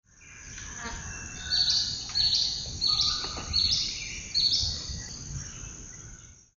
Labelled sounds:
Violet Cuckoo (Chrysococcyx xanthorhynchus)
- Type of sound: song
- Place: Upper Maruwai catchment, Central Kalimantan, Indonesia
- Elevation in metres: 300
- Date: 2006-03-08 6:40
- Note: Lightly logged mixed dipterocarp forest edge